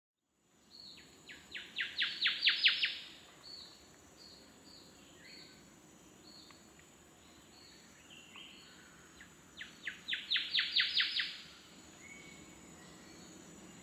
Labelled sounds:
Mangrove Whistler (Pachycephala cinerea)
- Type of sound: song
- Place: Kuala Selangor, Selangor, Malaysia
- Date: 2014-06-09 09:00